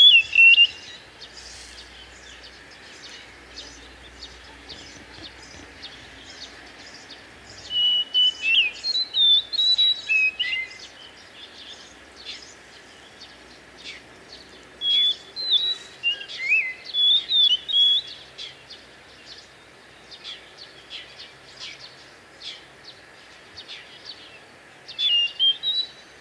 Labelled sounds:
Blue Whistling Thrush (Myophonus caeruleus)
- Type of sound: song